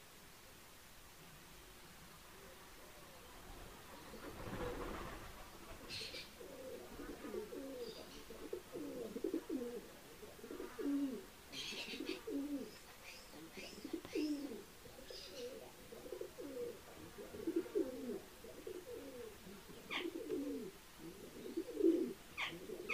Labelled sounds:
Lesser Kestrel (Falco naumanni)